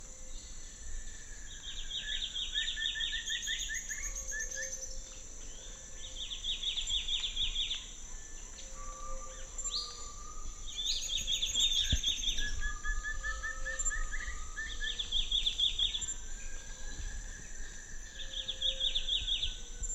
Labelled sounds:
Wing-barred Piprites (Piprites chloris)
- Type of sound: song
- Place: Area Protegida y Reserva Natural Aquicuana, Bolivia
- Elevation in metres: 140
- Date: 2021-08-30 08:54